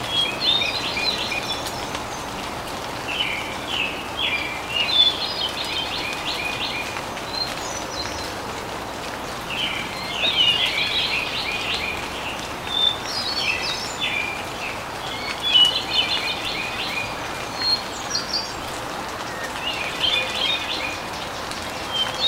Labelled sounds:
Hermit Thrush (Catharus guttatus)
- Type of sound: song